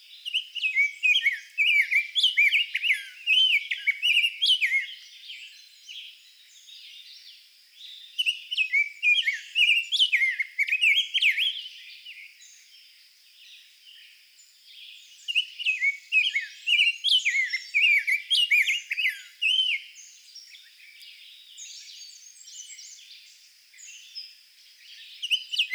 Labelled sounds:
Rose-breasted Grosbeak (Pheucticus ludovicianus)
- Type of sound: song